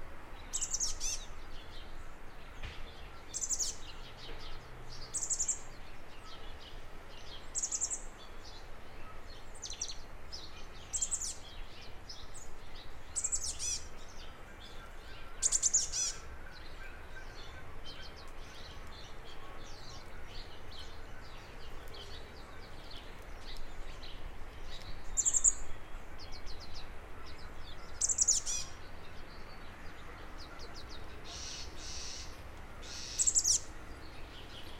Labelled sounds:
Chestnut-backed Chickadee (Poecile rufescens)
- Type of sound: call